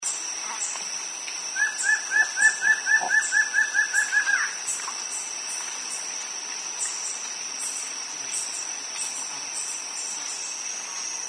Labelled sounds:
Plain-winged Antshrike (Thamnophilus schistaceus)
- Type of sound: song
- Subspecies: capitalis
- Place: Reserva Extrativista Alto Juruá. Pedra Pintada, Brazil
- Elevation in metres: 230
- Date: 1999-09-18 09:30